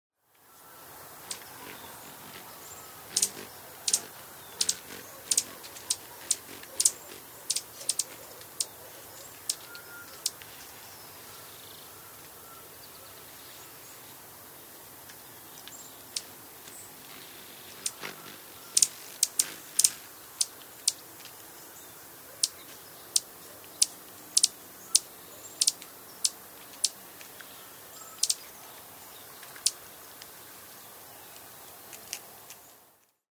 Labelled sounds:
Anna's Hummingbird (Calypte anna)
- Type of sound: flight call
- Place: Monument Rd and nearby trails, Tijuana River Valley, San Diego, California, United States
- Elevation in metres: 10
- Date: 2022-01-01 07:16